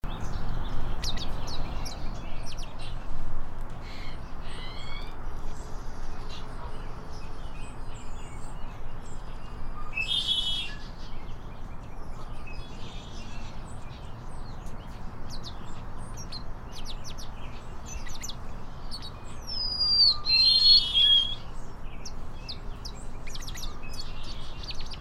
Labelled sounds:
Golden-crowned Sparrow (Zonotrichia atricapilla)
- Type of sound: song
- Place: Swan Lake, Victoria, Vancouver Island, BC, Canada
- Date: 2013-04-14 08:06